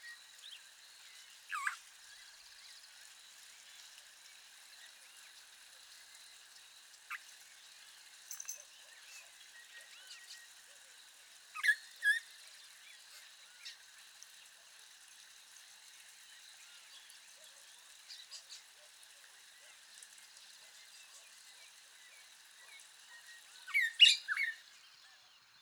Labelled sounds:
Blue Mockingbird (Melanotis caerulescens)
- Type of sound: song
- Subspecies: caerulescens
- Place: San Agustín Etla, San Pablo Etla, Oaxaca, Mexico
- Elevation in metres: 1700
- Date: 2022-05-31 08:09